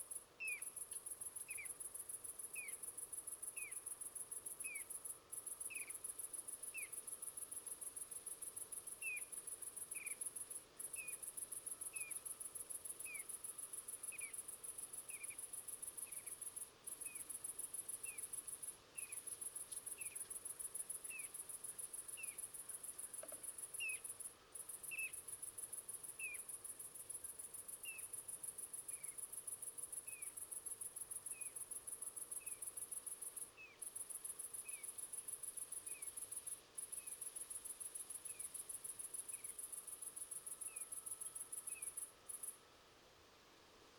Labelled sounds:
Ruddy Turnstone (Arenaria interpres)
- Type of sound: nocturnal flight call